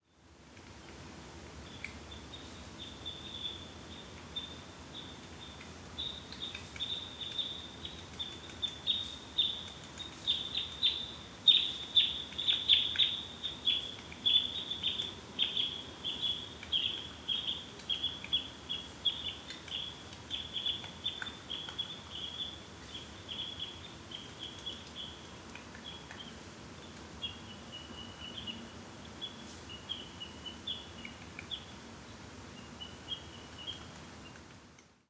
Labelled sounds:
Parrot Crossbill (Loxia pytyopsittacus)
- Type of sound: flight call
- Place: Kåddis, Umeå, Västerbottens län, Sweden
- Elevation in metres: 60
- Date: 2023-10-02 15:00
- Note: SNR 37dB (ISO/ITU). Call type N21